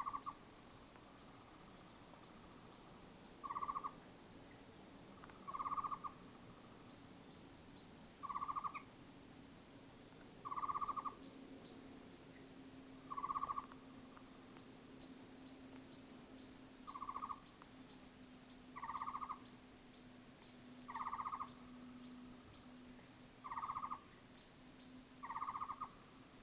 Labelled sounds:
Tepui Antpitta (Myrmothera simplex)
- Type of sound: call